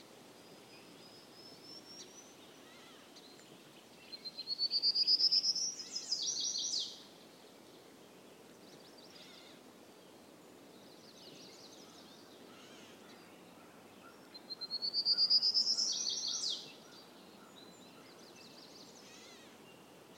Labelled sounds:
Prairie Warbler (Setophaga discolor)
- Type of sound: song